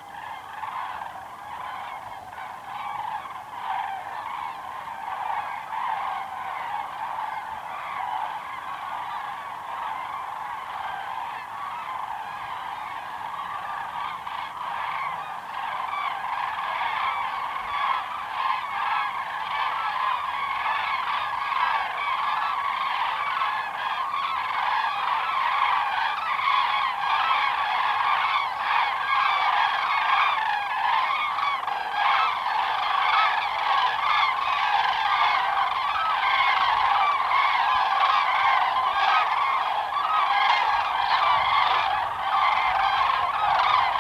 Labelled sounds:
Common Crane (Grus grus)